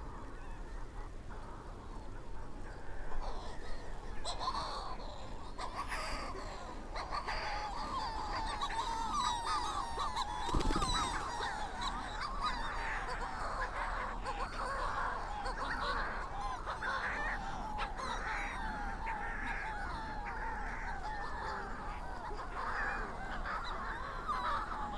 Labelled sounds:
Manx Shearwater (Puffinus puffinus)
- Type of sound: call